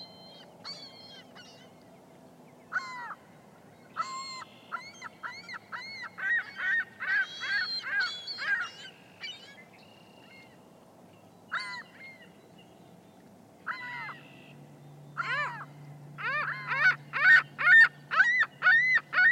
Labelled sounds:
Ring-billed Gull (Larus delawarensis)
- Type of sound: song